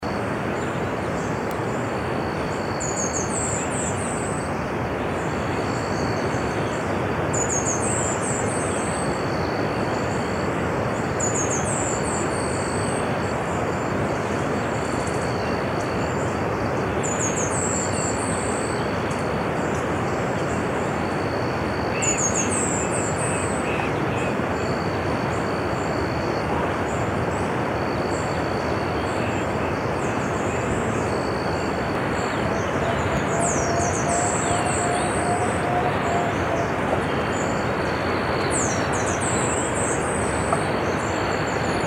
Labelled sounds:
Orange-billed Sparrow (Arremon aurantiirostris)
- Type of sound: song
- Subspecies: spectabilis
- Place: Napo: km 35 Narupa-Loreto road, Ecuador
- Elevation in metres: 1080
- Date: 1996-12-17 05:55